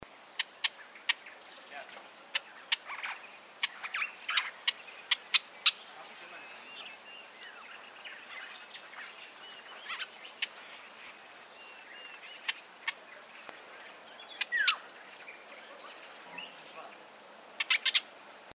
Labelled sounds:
Upcher's Warbler (Hippolais languida)
- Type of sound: call
- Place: Sagala Lodge, Tsavo West, Kenya
- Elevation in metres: 600
- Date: 2018-12-08 07:22